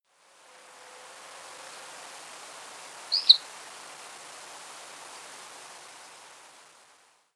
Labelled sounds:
Eurasian Skylark (Alauda arvensis)
- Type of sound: aberrant, call, flight call
- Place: Arnhem, Arnhem, Gelderland, Netherlands
- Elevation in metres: 10
- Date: 2018-11-01 05:29
- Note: It is very likely that this is a Skylark, some birds flew less than half a minute before this call by and quicly after this call some other Skylarks followed.. I think it's an aberrant call